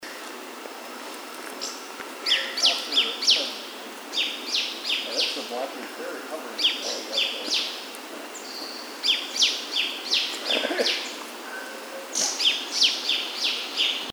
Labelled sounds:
Yellow-green Grosbeak (Caryothraustes canadensis)
- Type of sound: call
- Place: Brownsberg, Suriname
- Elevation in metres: 450
- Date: 2011-03-17 08:45
- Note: Response to playback from 2-3 birds in high canopy about 25m up. These birds were not part of a mixed flock